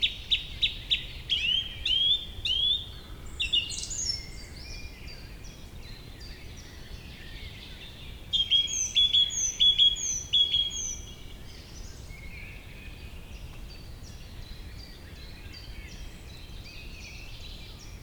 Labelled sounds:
Song Thrush (Turdus philomelos)
- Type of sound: song